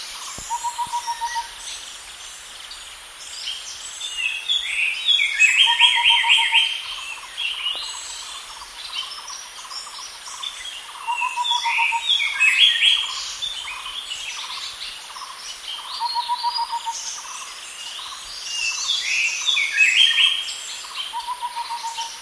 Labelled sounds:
White-browed Scimitar Babbler (Pomatorhinus schisticeps)
- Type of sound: song
- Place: Chong Yen, Mae Wong NP, Thailand
- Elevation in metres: 1300
- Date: 2016-10-24 16:30